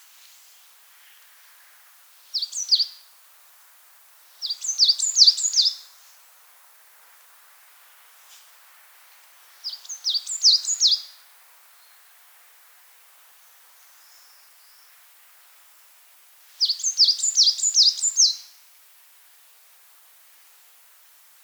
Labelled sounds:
Coal Tit (Periparus ater)